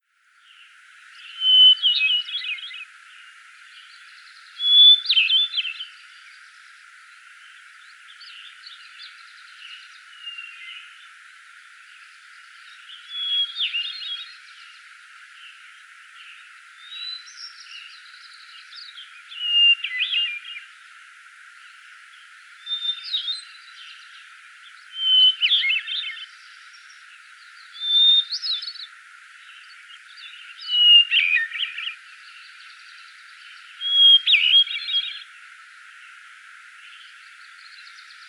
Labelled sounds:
Hermit Thrush (Catharus guttatus)
- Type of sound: song
- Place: Oak Grove CG, UT, United States
- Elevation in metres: 1980
- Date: 2011-06-26 05:48